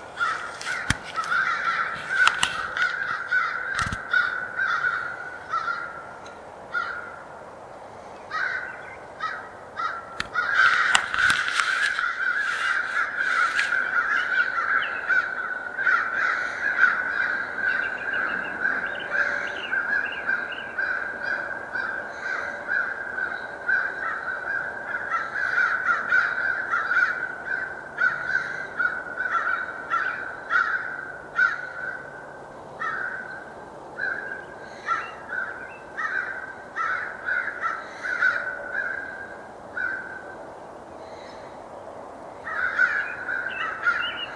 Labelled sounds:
American Crow (Corvus brachyrhynchos)
- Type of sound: alarm call